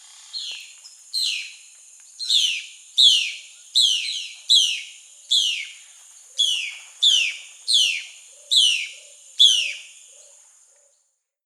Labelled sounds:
Violaceous Jay (Cyanocorax violaceus)
- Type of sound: call
- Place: Sani Lodge, Sucumbíos, Ecuador
- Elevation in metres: 240
- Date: 2019-05-24 16:30